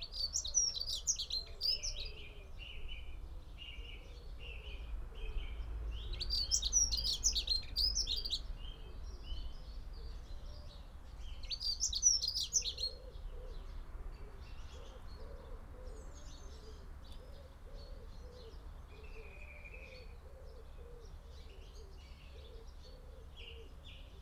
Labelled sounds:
Dunnock (Prunella modularis)
- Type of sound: song